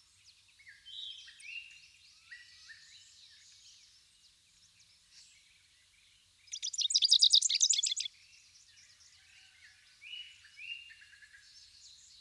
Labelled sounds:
Rufous-crowned Sparrow (Aimophila ruficeps)
- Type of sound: song